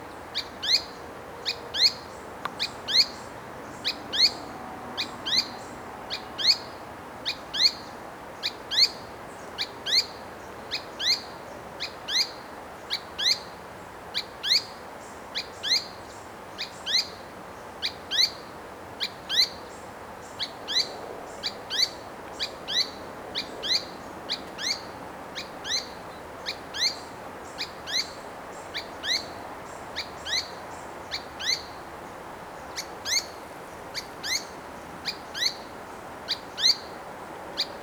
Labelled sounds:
Azara's Spinetail (Synallaxis azarae)
- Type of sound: song
- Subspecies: media
- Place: Quito, Distrito Metropolitano de Quito, Pichincha, Ecuador
- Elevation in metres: 2900
- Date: 2013-10-29 14:00
- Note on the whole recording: Zoom H2n (96/24). Audacity (High Pass filter 1000Hz, Amplification with peak at -6dB)